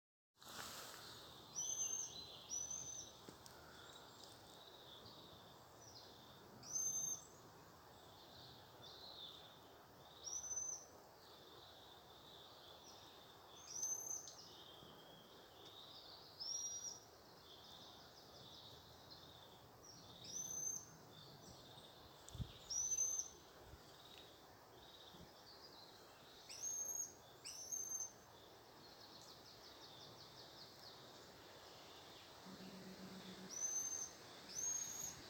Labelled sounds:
Eurasian Pygmy Owl (Glaucidium passerinum)
- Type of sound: call, pull
- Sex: female
- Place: Gmina Przysucha, przysuski, mazowieckie, Poland
- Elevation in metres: 320
- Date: 2019-05-26 16:00